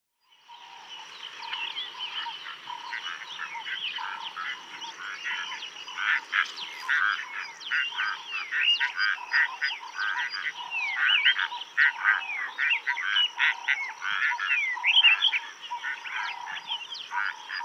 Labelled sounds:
Karoo Korhaan (Eupodotis vigorsii)